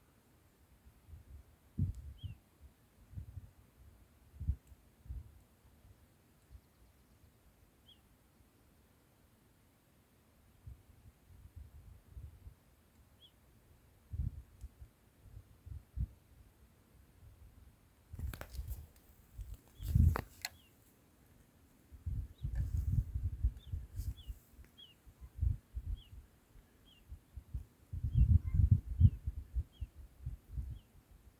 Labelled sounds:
Little Ringed Plover (Charadrius dubius)
- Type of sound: flight call